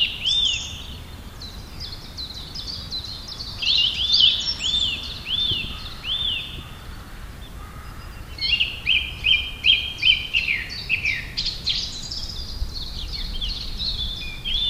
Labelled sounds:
Song Thrush (Turdus philomelos)
- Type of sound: song